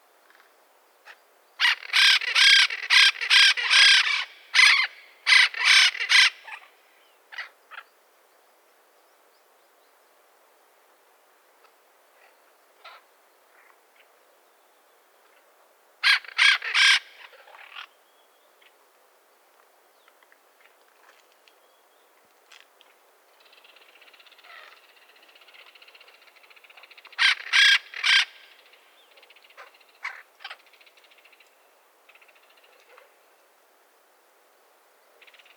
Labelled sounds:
Yellow-eared Parrot (Ognorhynchus icterotis)
- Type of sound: call, flight call
- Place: Área La Ceja/Toche, Hacienda Las Cruces, Colombia
- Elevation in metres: 2600
- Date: 2020-08-07 06:00
- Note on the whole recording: dormitory of 9 birds, same as s XC582923